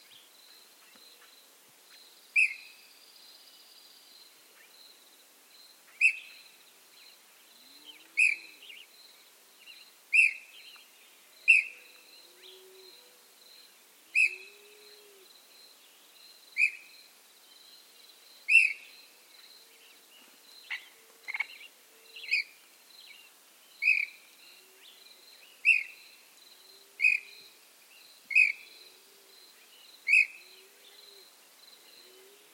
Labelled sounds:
Ash-throated Flycatcher (Myiarchus cinerascens)
- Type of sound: call